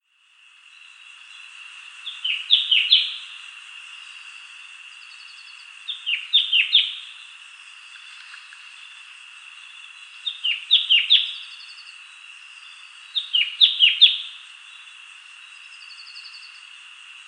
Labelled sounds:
Blyth's Shrike-babbler (Pteruthius aeralatus)
- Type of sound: song
- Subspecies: cameranoi
- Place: Kutapanjang, Kabupaten Gayo Lues, Aceh, Indonesia
- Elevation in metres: 1950
- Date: 2017-04-21 12:16
- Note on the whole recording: Recording equipment: Marantz PMD-661 mkIII / Sennheiser ME 67 Recording modified with Audacity 2.2.0: - normalized (-0.50 dB) - high pass filter (1250 Hz / rolloff 36 dB) - low pass filter (5000 Hz / rolloff 36 dB) - fade in /fade out